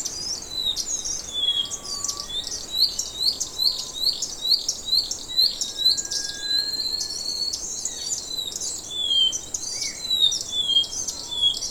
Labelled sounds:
Giant White-eye (Megazosterops palauensis)
- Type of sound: song